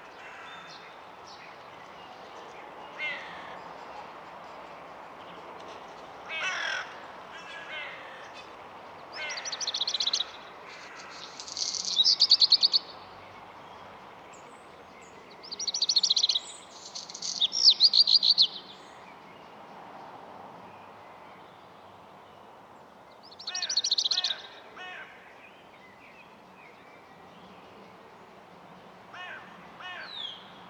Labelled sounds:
Black Redstart (Phoenicurus ochruros)
- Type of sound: song